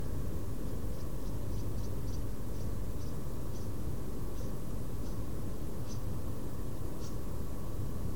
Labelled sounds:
Common Starling (Sturnus vulgaris)
- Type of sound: flight call, nocturnal flight call
- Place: Great Britain (near Hunmanby), North Yorkshire, England, United Kingdom
- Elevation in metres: 60
- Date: 2020-11-06 01:30